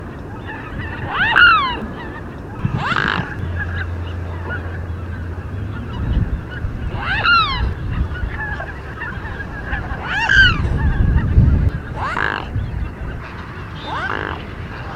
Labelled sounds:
Mute Swan (Cygnus olor)
- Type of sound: call
- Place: Natuurgebied Willeskop. (near Oudewater), Oudewater, Utrecht, Netherlands
- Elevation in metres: 0
- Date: 2021-01-23 10:15